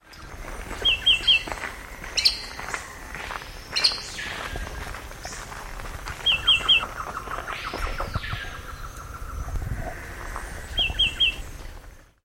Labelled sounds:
White-breasted Wood Wren (Henicorhina leucosticta)
- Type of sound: song
- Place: Rio Grande forest reserve, Bolívar, Venezuela
- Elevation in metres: 160
- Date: 2012-10-10 00:00